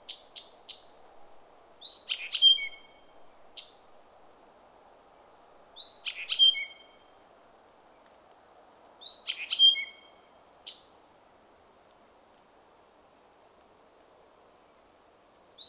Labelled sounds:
Blyth's Reed Warbler (Acrocephalus dumetorum)